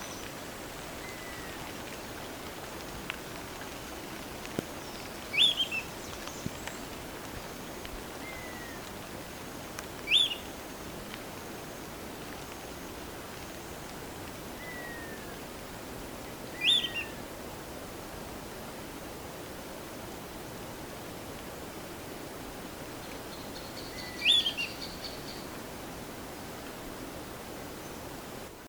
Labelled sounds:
Short-crested Flycatcher (Myiarchus ferox)
- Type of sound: song